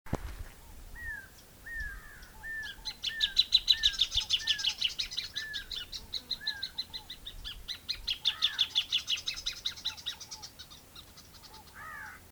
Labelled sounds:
Plain Thornbird (Phacellodomus inornatus)
- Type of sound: call
- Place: vereda El Delirio, Orocue, Casanare, Colombia
- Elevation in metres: 130
- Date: 2011-07-10 07:20